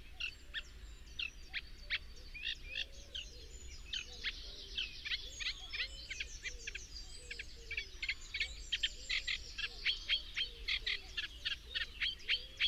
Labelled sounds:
Eurasian Reed Warbler (Acrocephalus scirpaceus)
- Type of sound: song